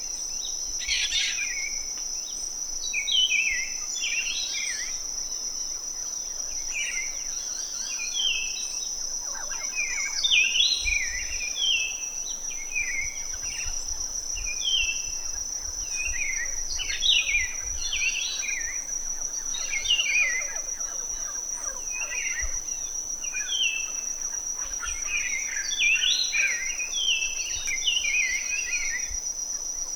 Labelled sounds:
Buff-throated Saltator (Saltator maximus)
- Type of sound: song